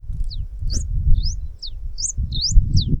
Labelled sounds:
Black-and-rufous Warbling Finch (Poospiza nigrorufa)
- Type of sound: call
- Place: Wetland along the Iguaçu River - Curitiba - Paraná, Brazil
- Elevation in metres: 900
- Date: 2012-10-28 08:30